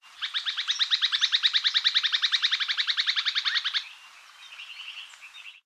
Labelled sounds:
Azara's Spinetail (Synallaxis azarae)
- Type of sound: call
- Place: Abra Patricia road, San Martín, Peru
- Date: 2008-01-05 07:00
- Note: ID certainty 95%. (Archiv. tape 526 side A track 89 seq. A)